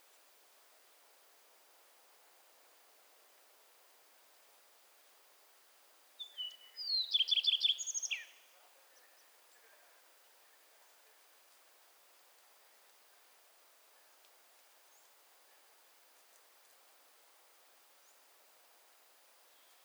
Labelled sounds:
Thick-billed Fox Sparrow (Passerella megarhyncha)
- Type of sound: song